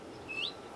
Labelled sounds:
Willow Warbler (Phylloscopus trochilus)
- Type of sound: call
- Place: Gmina Krzemieniewo (near Bojanice), leszczyński, Wielkopolskie, Poland
- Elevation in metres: 100
- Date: 2021-08-09 16:21
- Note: Old small orchard at the edge of the village. Bird foraging at the birch. Recorder Zoom H5 + Sennheiser MKE 600